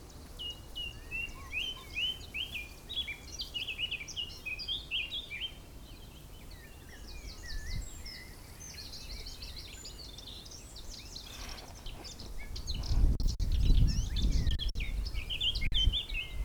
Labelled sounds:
Garden Warbler (Sylvia borin)
- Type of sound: song
- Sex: male
- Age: adult
- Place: East Cambridgeshire District (near Wicken), Cambridgeshire, England, United Kingdom
- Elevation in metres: 0
- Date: 2022-05-16 10:38
- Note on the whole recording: Tascam DR-05 used. Not enhanced